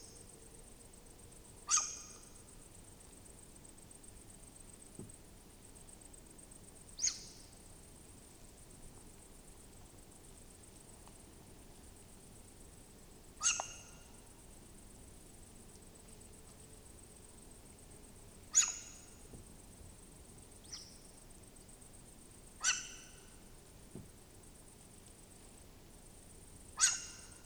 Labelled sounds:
Ural Owl (Strix uralensis)